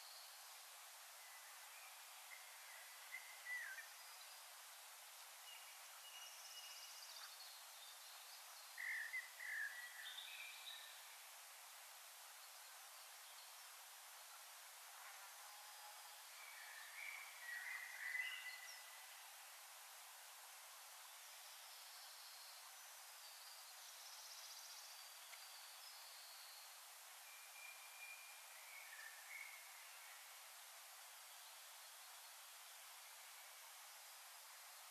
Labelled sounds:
Common Blackbird (Turdus merula)
- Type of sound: song